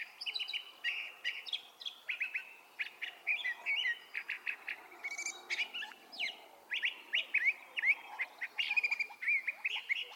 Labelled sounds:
Curve-billed Thrasher (Toxostoma curvirostre)
- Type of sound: song